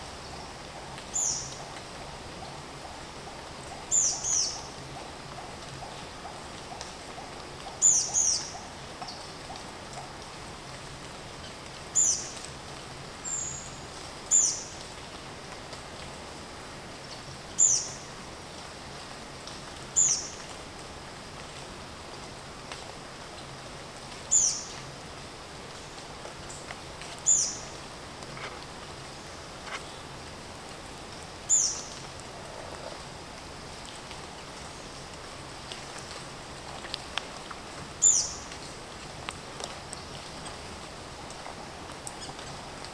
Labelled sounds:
Yellow-breasted Warbler (Phylloscopus montis)
- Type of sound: call
- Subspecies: montis
- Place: Mount Kinabalu, Bukit Ular trail, Sabah, Borneo, Malaysia
- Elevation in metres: 1900
- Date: 2010-08-01 08:00